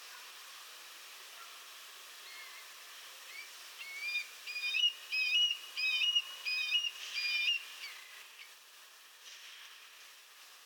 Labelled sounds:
Eurasian Stone-curlew (Burhinus oedicnemus)
- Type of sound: nocturnal flight call
- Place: Plaça Vila VNG - Catalunya, Spain
- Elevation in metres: 20
- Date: 2022-03-28 22:10